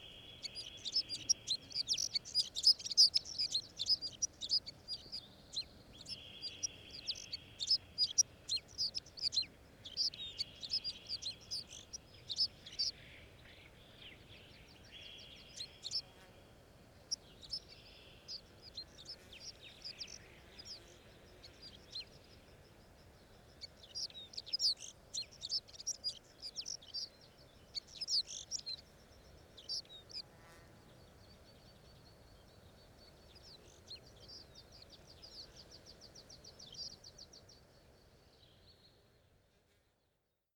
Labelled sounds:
White-winged Snowfinch (Montifringilla nivalis)
- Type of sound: song